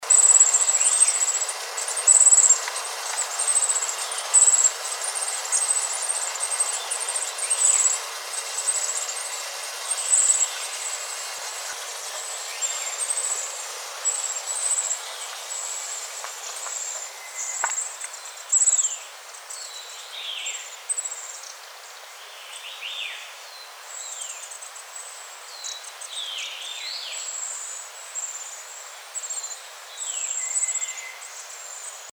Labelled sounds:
Black-throated Bushtit (Aegithalos concinnus)
- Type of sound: call
- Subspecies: concinnus
- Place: Blue Gate Trail, nr Renai Township, Nantou County, Taiwan
- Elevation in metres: 2200
- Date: 2014-05-07 13:07
- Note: same flock as XC187702